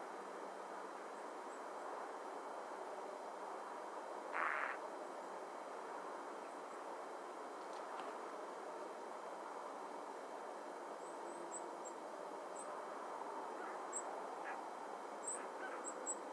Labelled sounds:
Eurasian Jay (Garrulus glandarius)
- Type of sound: call